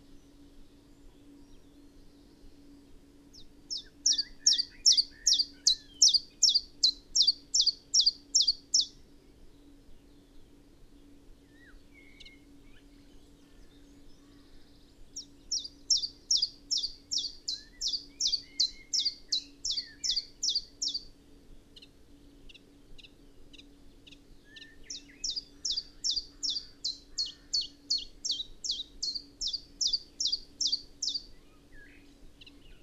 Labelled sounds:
Common Chiffchaff (Phylloscopus collybita)
- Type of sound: song